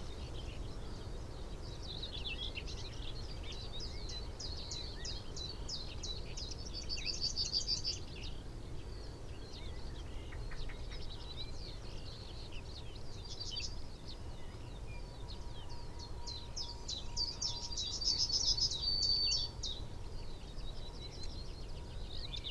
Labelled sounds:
Common Chiffchaff (Phylloscopus collybita)